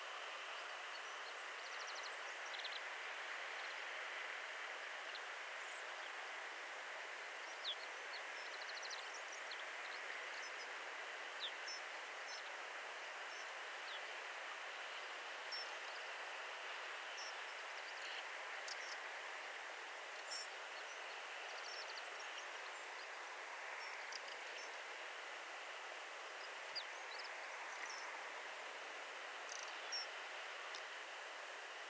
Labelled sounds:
Lapland Longspur (Calcarius lapponicus)
- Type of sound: call, flight call
- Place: Ouessant, Finistère, Bretagne, France
- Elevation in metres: 10
- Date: 2017-10-31 13:00